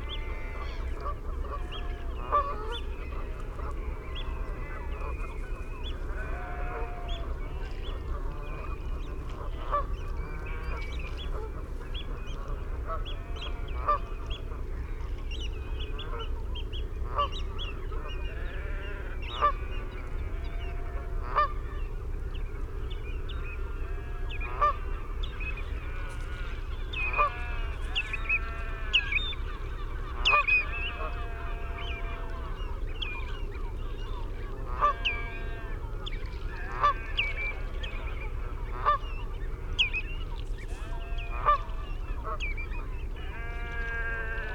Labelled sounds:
Canada Goose (Branta canadensis)
- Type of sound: call